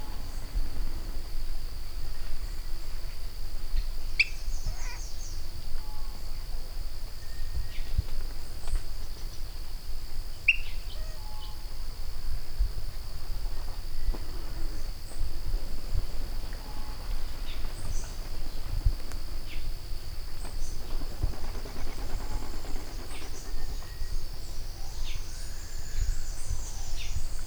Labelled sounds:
Squirrel Cuckoo (Piaya cayana)
- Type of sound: call, subsong
- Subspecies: nigricrissa
- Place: Distrito Metropolitano de Quito, Pichincha, Parroquia Nanegalito, Nueva Granada, Hacienda Los Yumbos, Ecuador
- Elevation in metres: 1600
- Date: 2023-10-01 07:10